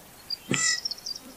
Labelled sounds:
Marsh Widowbird (Euplectes hartlaubi)
- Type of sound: song
- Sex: male
- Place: Cusseque studysite, Chitembo, Bié, Angola
- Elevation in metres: 1500
- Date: 2020-01-09 12:30
- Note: Recorded in damp grassland